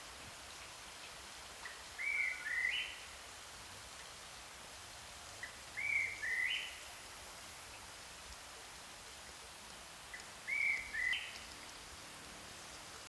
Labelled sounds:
Dusky Nightjar (Antrostomus saturatus)
- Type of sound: song